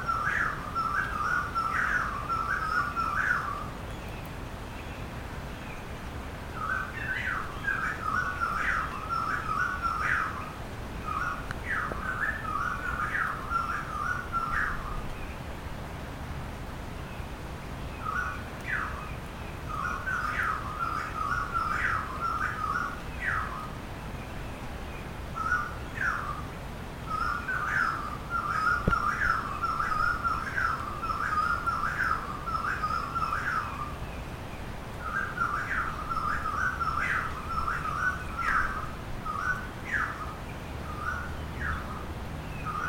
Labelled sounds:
Spotted Wood Quail (Odontophorus guttatus)
- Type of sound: song